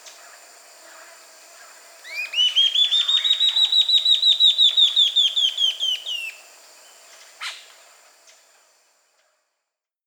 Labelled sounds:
Olivaceous Woodcreeper (Sittasomus griseicapillus)
- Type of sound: song
- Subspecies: amazonus
- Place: Reserva Natural Palmarí, Rio Javarí, AM, Brazil
- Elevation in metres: 80
- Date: 2020-10-09 14:00